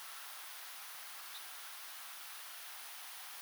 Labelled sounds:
Ortolan Bunting (Emberiza hortulana)
- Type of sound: nocturnal flight call
- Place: Châlons-en-Champagne, Marne, Grand Est, France
- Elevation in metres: 80
- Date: 2020-09-03 03:00